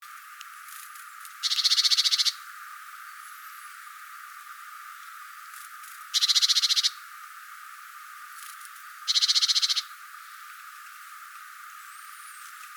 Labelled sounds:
Great Tit (Parus major)
- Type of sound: alarm call
- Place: Cheboksary, gorod Cheboksary, Республика Чувашская - Чувашия, Russian Federation
- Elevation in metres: 190
- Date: 2014-03-24 15:30